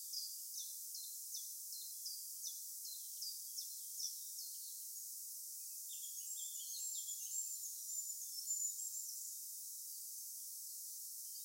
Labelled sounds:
Goldcrest (Regulus regulus)
- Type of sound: song